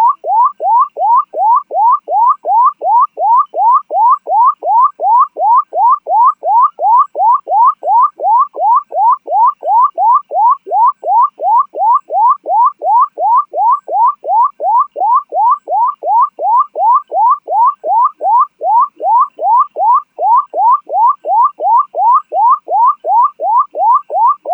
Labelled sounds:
Fiery-necked Nightjar (Caprimulgus pectoralis)